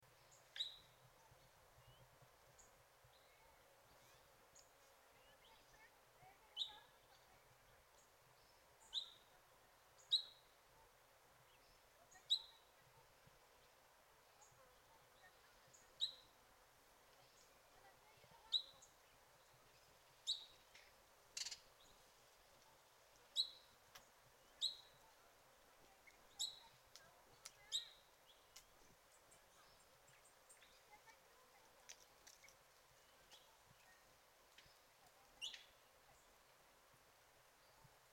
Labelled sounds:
Streak-backed Oriole (Icterus pustulatus)
- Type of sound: alarm call, call
- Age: adult
- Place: San Agustín Tetlama, Temixco Municipality, Morelos, Mexico
- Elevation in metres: 1300
- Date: 2021-12-15 07:00